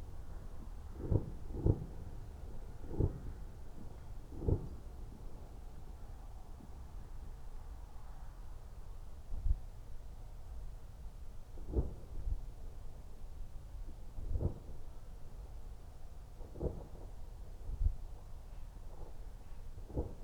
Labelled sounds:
Tawny Owl (Strix aluco)
- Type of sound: call